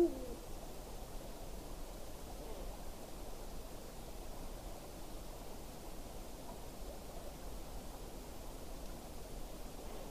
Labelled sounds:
Eurasian Eagle-Owl (Bubo bubo)